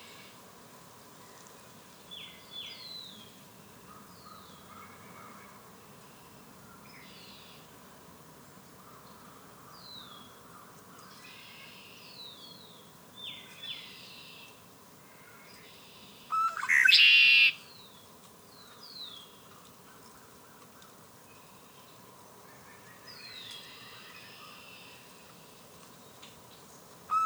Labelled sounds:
Red-winged Blackbird (Agelaius phoeniceus)
- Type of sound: call